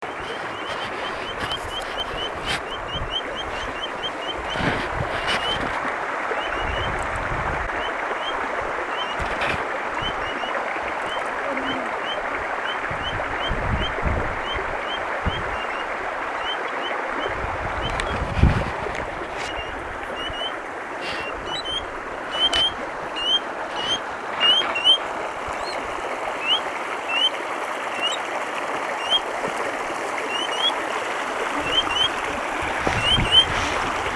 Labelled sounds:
Grey-tailed Tattler (Tringa brevipes)
- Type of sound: alarm call
- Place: Momskiy Natsional'nyy Ulus, Sakha Republic, Russian Federation
- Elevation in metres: 1200
- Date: 2021-07-01 17:00